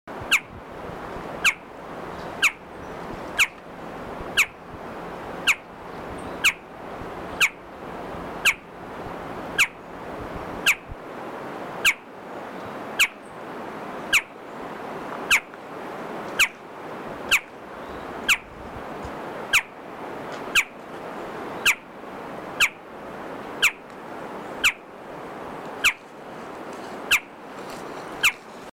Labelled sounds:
Rufous-vented Tapaculo (Scytalopus femoralis)
- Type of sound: song
- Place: Satipo road, Junin, Peru
- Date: 2003-06-20